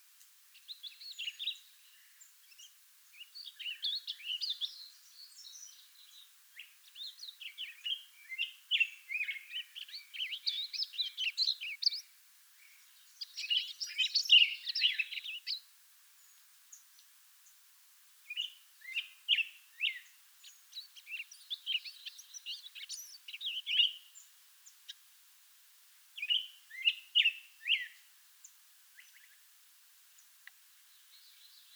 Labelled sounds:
Warbling Vireo (Vireo gilvus)
- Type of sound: subsong